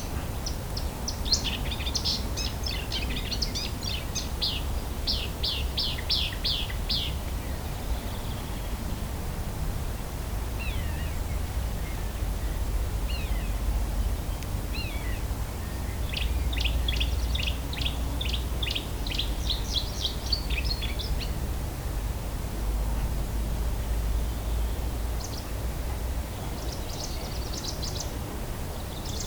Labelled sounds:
Marsh Warbler (Acrocephalus palustris)